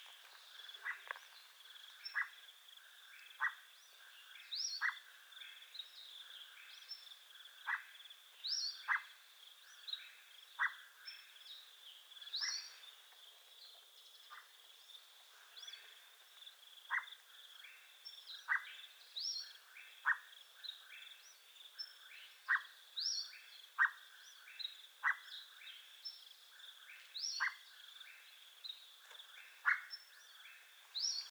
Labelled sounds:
Mexican Whip-poor-will (Antrostomus arizonae)
- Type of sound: call